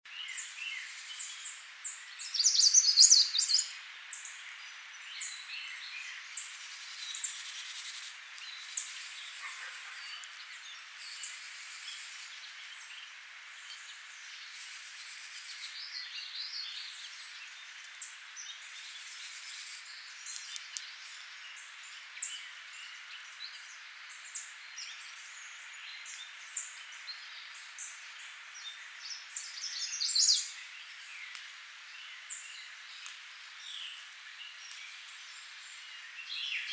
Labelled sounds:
Chestnut-sided Warbler (Setophaga pensylvanica)
- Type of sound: call, song
- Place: W Lancaster, Lancaster Co., Pennsylvania, United States
- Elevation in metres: 130
- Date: 2012-05-07 10:40
- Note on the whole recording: Natural vocalizations from a male that was foraging about 3-7m up in second growth woodlot. Was chased by nearby Poecile carolinensis at 2:04, which vocalized a fair amount later in the cut. Flight calls at 1:22, chip calls e.g., 1:43 (just before song)